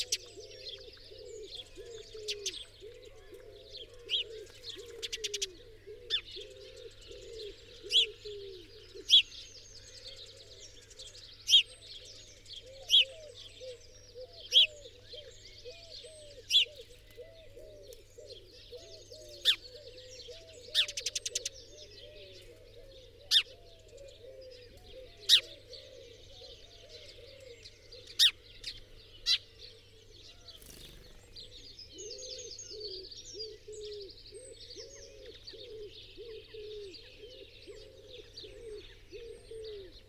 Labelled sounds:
Eurasian Tree Sparrow (Passer montanus)